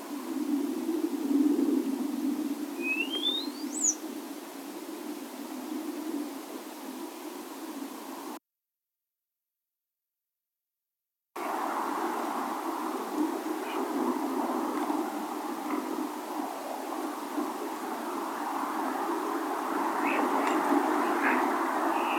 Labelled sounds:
Common Starling (Sturnus vulgaris)